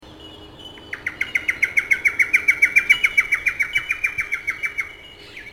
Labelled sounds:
Lewin's Honeyeater (Meliphaga lewinii)
- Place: Murrays Beach, City of Lake Macquarie, New South Wales, Australia
- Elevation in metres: 70
- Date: 2021-01-21 07:00
- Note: A bird calling from a forest gully